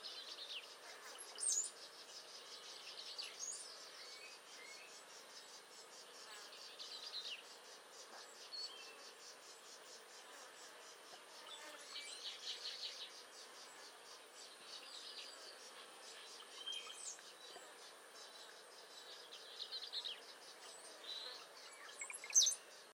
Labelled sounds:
Brown-headed Cowbird (Molothrus ater)